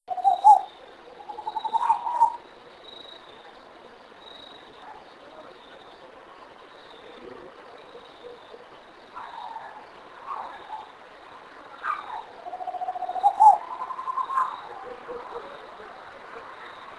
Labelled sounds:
Tropical Screech Owl (Megascops choliba)
- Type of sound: song
- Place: La Mucuy, Merida, Venezuela
- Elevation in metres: 2000
- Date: 1994-03-10 00:00